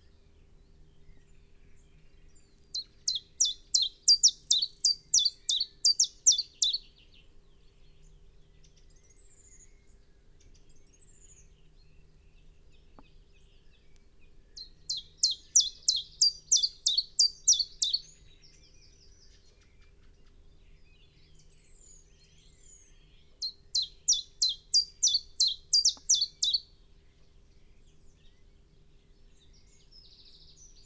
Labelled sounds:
Common Chiffchaff (Phylloscopus collybita)
- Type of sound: song